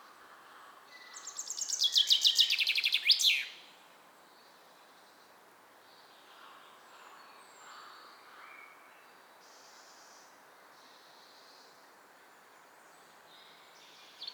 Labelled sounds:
Common Chaffinch (Fringilla coelebs)